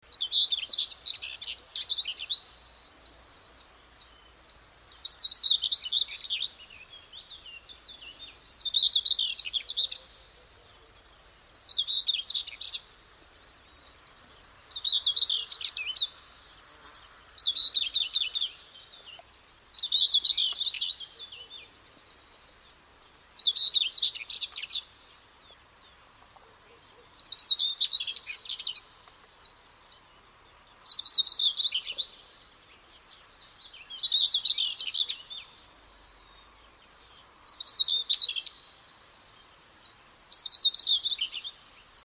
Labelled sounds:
Common Whitethroat (Curruca communis)
- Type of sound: song
- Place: Donões, Montalegre, Vila Real, Portugal
- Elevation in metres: 950
- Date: 2019-06-15 08:39